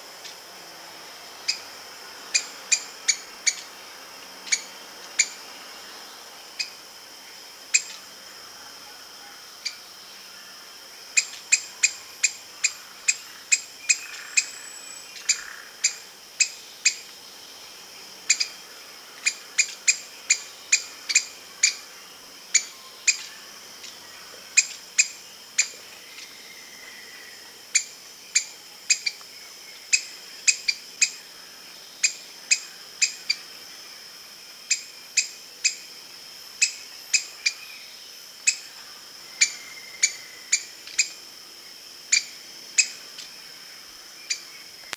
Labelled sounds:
Helmeted Pygmy Tyrant (Lophotriccus galeatus)
- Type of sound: call